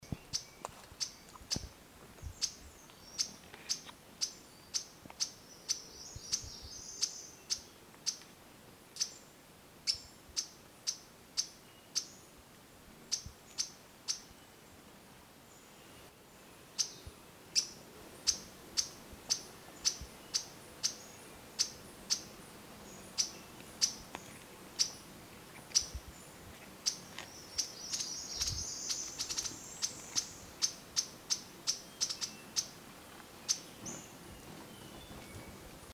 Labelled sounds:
White-vented Plumeleteer (Chalybura buffonii)
- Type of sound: call
- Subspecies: intermedia
- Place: Campo Verde, Tumbes, Peru
- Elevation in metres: 800
- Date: 2009-06-15 11:55